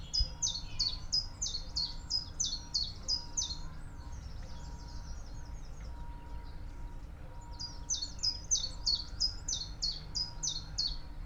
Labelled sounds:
Eurasian Blackcap (Sylvia atricapilla)
- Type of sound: song